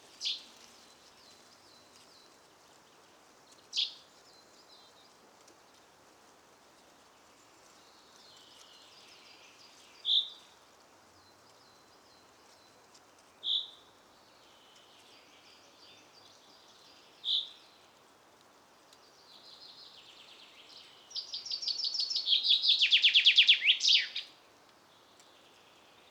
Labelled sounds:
Common Chaffinch (Fringilla coelebs)